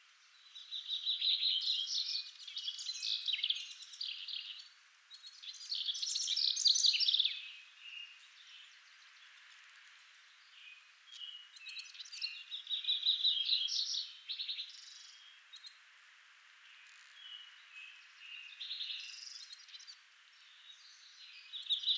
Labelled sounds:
Audubon's Warbler (Setophaga auduboni)
- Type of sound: song